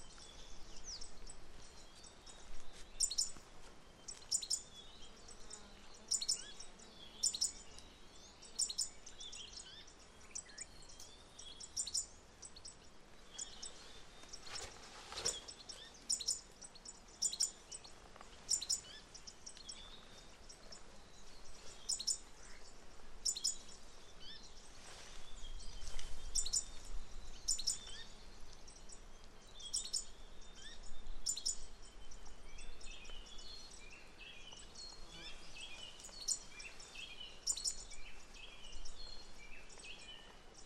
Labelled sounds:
Lesser Violetear (Colibri cyanotus)
- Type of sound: song